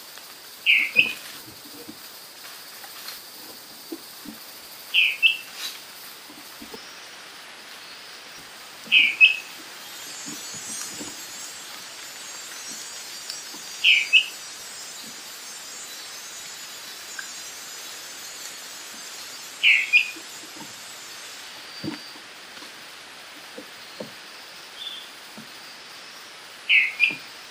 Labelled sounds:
Dwarf Tyrant-Manakin (Tyranneutes stolzmanni)
- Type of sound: song
- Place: Sinop, Cascalheiras - Mato Grosso, Brazil
- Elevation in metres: 340
- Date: 2022-09-19 10:19